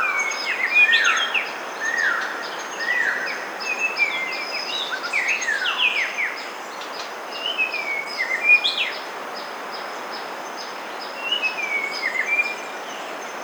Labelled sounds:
White-vented Shama (Copsychus niger)
- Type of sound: song